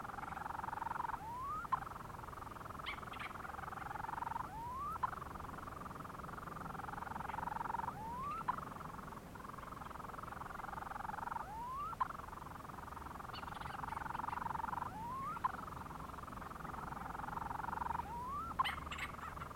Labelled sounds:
Leach's Storm Petrel (Hydrobates leucorhous)
- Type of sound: call, flight call
- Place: Bon Portage Island (near Shag Harbour), Shelburne County, Nova Scotia, Canada
- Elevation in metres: 3
- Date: 2017-06-01 21:30
- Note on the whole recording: Zoom H2n